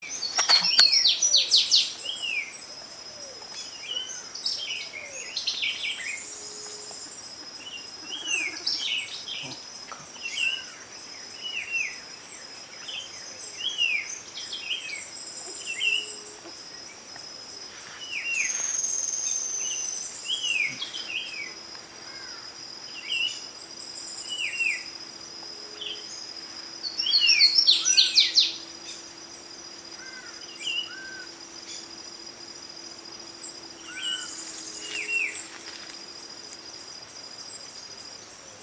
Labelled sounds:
Buff-throated Saltator (Saltator maximus)
- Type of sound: song
- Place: Patrocínio, Minas Gerais State, Brazil
- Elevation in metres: 950